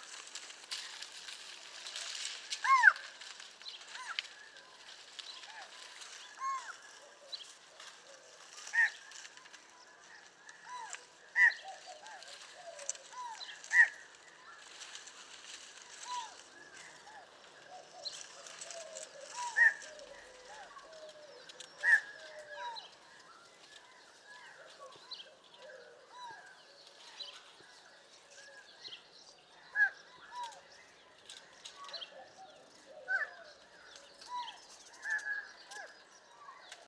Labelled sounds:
Sinaloa Crow (Corvus sinaloae)
- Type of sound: call